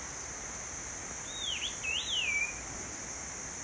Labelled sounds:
Black-faced Laughingthrush (Trochalopteron affine)
- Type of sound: call, song
- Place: Yudai Road (general area), Dali, Yunnan, China
- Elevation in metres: 2600
- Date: 2021-11-05 13:55